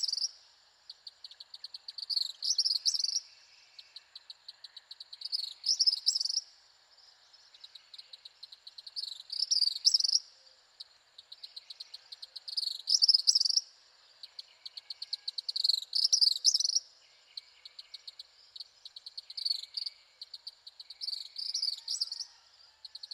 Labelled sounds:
Tropical Kingbird (Tyrannus melancholicus)
- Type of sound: song